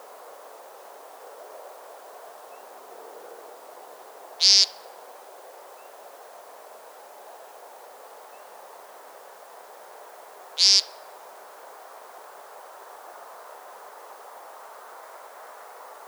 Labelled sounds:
American Woodcock (Scolopax minor)
- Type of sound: call